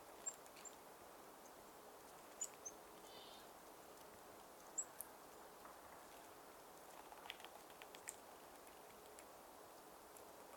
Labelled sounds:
Willow Tit (Poecile montanus)